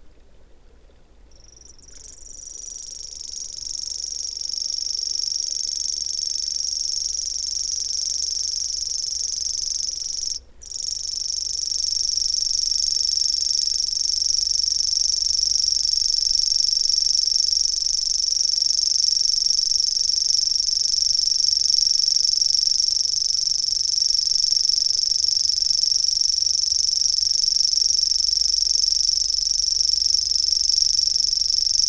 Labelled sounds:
Common Grasshopper Warbler (Locustella naevia)
- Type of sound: song